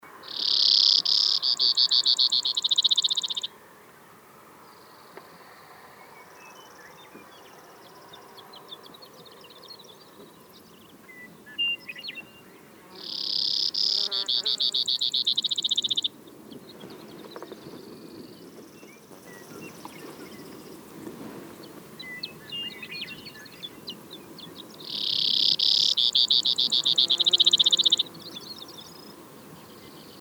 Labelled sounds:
Brewer's Sparrow (Spizella breweri)
- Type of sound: song
- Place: n. of Jungo Rd, Humboldt County, Nevada, United States
- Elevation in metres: 1400
- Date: 2019-06-14 07:57